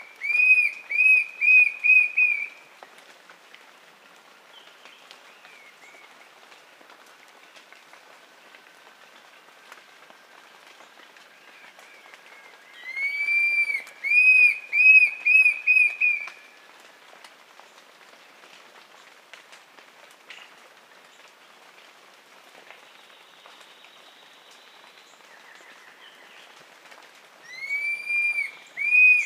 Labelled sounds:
Tufted Antshrike (Mackenziaena severa)
- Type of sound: song